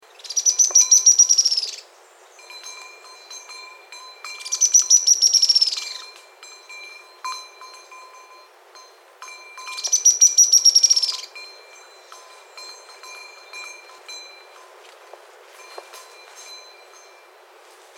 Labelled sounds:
Grey-headed Spinetail (Cranioleuca semicinerea)
- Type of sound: song
- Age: adult
- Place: Graça, Ceará, Brazil
- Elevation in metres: 900
- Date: 2021-10-23 08:07